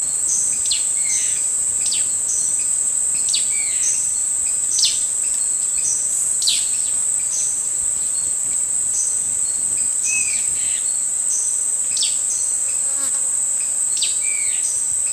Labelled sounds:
Black-chinned Antbird (Hypocnemoides melanopogon)
- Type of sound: call
- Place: Caño Colorado, Monagas 0 -, Venezuela
- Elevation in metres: 20
- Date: 1994-11-06 10:00